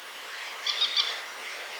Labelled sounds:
Common Moorhen (Gallinula chloropus)
- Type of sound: flight call, nocturnal flight call
- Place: Montpellier, Hérault, Occitanie, France
- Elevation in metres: 70
- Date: 2017-06-30 03:30